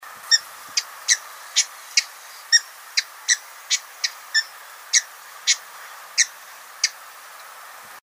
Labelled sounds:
Hooded Visorbearer (Augastes lumachella)
- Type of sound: song
- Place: Morro do Pai Inácio, Chapada Diamantina, Bahia, Brazil
- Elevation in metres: 1100
- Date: 2011-08-12